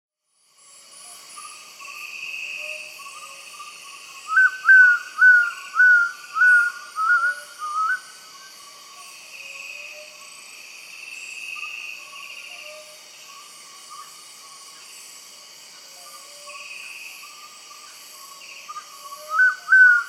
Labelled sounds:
Oriental Bay Owl (Phodilus badius)
- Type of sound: song
- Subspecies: badius
- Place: Tawau Hills Park HQ, Sabah, Malaysia
- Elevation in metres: 280
- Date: 2019-09-09 20:00